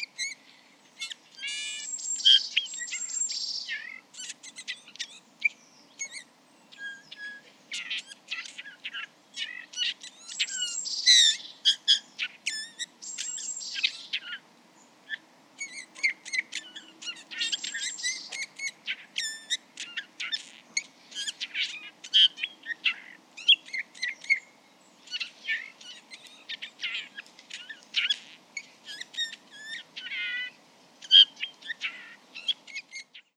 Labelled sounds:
Eurasian Bullfinch (Pyrrhula pyrrhula)
- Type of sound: song